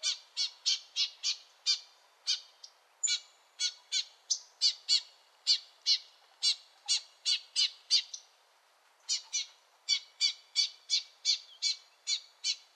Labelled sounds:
House Wren (Troglodytes aedon)
- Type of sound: alarm call